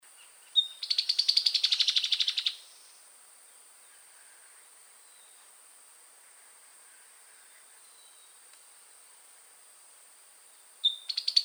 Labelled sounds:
Abert's Towhee (Melozone aberti)
- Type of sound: song
- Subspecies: aberti
- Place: Las Cienegas National Conservation Area (Empire Gulch), Pima County, Arizona, United States
- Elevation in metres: 1400
- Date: 2011-08-19 10:09
- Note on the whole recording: this song type is novel for me (but I don't live with this species); div cut, 2nd part; Individual No 2, 5th cut; [previously used subspecies 'vorhiesi' used by Phillips et al. not used by IOC now]